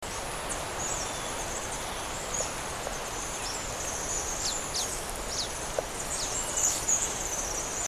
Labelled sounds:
Common Waxbill (Estrilda astrild)
- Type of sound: call
- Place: Baie Beau Vallon, Mahe, Seychelles
- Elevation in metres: 5
- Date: 2012-04-22
- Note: Individual clearly seen in grass 50 m from beach